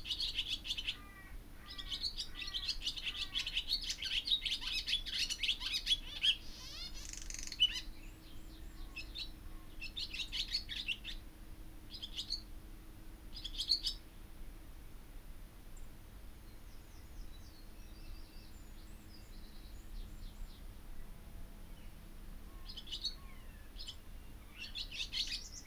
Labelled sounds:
Barn Swallow (Hirundo rustica)
- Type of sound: song